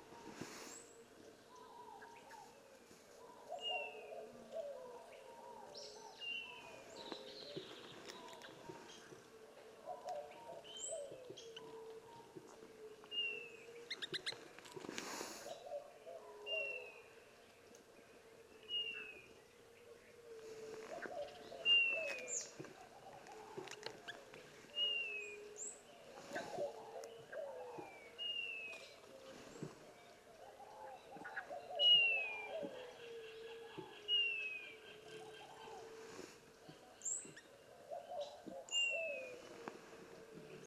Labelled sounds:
Rufous-backed Thrush (Turdus rufopalliatus)
- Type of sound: call